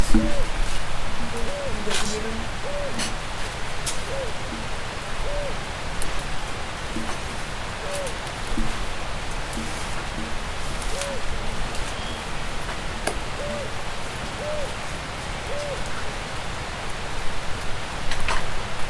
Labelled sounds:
Rufous-banded Owl (Strix albitarsis)
- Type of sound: call
- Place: Reserva Guaquira, Vereda Pueblo Nuevo, Ubaque, Cundinamarca, Colombia
- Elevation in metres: 2800
- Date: 2017-09-03 20:00
- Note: One individual heard on forest edge of elfin (high andean) forest. Recording distance was 20 meters